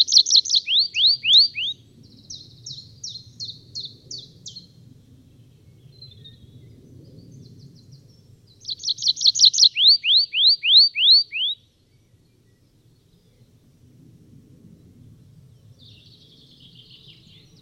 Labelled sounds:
Tree Pipit (Anthus trivialis)
- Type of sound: song